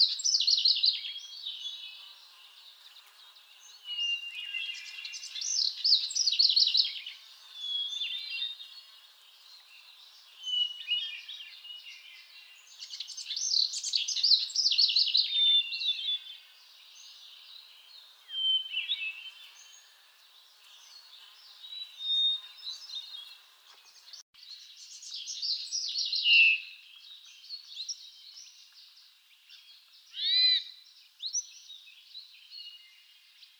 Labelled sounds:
Hermit Thrush (Catharus guttatus)